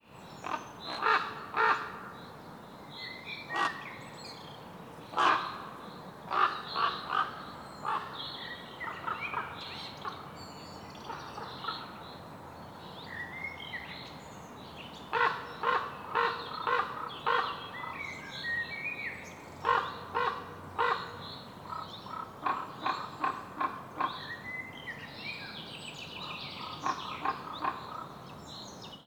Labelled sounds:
Northern Raven (Corvus corax)
- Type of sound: call
- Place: Kreisfreie Stadt Frankfurt am Main (near Frankfurt am Main), Darmstadt, Hessen, Germany
- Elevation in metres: 150
- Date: 2021-05-07 20:00